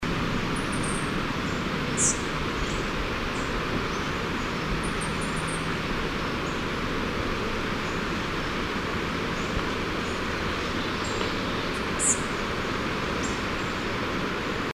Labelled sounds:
Silver-throated Tanager (Tangara icterocephala)
- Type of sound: call
- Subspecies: icterocephala
- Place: El Oro: Reserva Buenaventura 9 km WNW Piñas, Ecuador
- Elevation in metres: 900
- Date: 1991-04-14